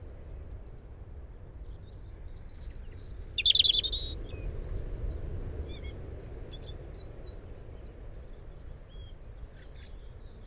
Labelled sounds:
European Robin (Erithacus rubecula)
- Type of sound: song